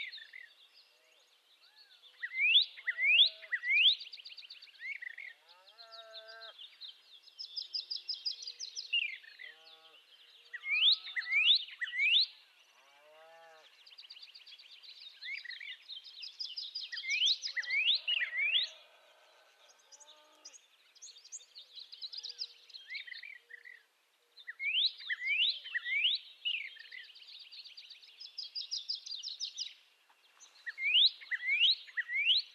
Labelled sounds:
Pyrrhuloxia (Cardinalis sinuatus)
- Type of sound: song